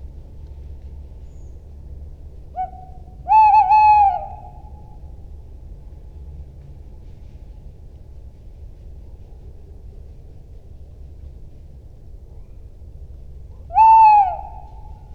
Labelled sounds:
Tawny Owl (Strix aluco)
- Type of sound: song